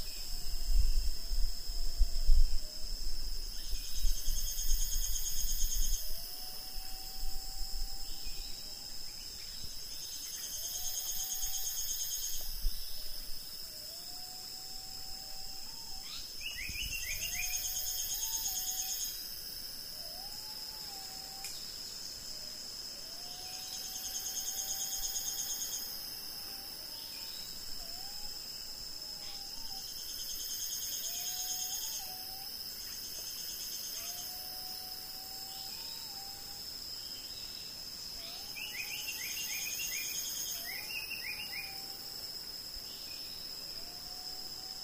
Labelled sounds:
Japanese Paradise Flycatcher (Terpsiphone atrocaudata)